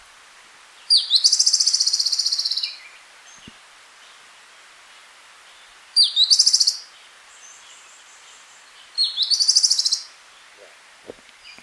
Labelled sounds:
Grey-headed Canary-flycatcher (Culicicapa ceylonensis)
- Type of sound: call
- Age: adult
- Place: Huai Mae Phriang (near Huai Mae Priang), Kaeng Krachan District, Phetchaburi, Thailand
- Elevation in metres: 480
- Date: 2023-12-24 09:30